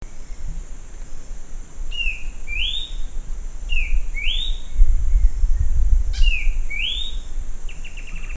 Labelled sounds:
Varzea Schiffornis (Schiffornis major)
- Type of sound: song
- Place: Ramal Seringal Cachoeira, Xapuri, Acre, Brazil
- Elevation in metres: 260
- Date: 2013-06-28 07:00